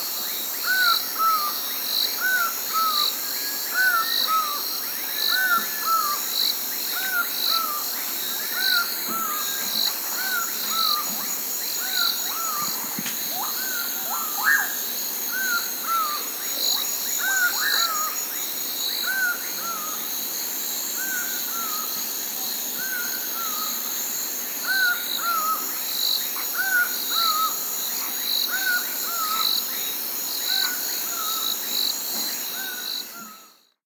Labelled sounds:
Laughing Falcon (Herpetotheres cachinnans)
- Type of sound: song